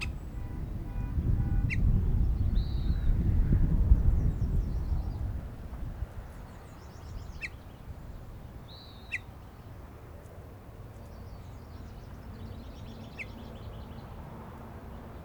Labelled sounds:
Bullock's Oriole (Icterus bullockii)
- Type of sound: call